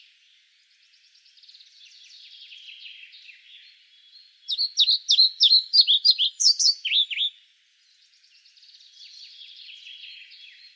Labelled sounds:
European Pied Flycatcher (Ficedula hypoleuca)
- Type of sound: song